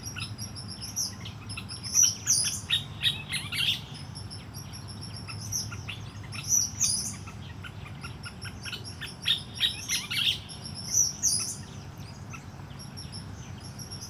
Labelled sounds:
Scissor-tailed Flycatcher (Tyrannus forficatus)